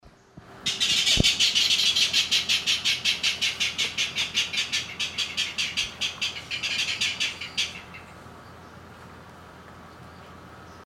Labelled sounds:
Clapper Rail (Rallus crepitans)
- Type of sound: duet, song
- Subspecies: caribaeus
- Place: La Parguera, Puerto Rico
- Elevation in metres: 2
- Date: 2009-04-02 11:50
- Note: Response to playback by pair in mangrove edge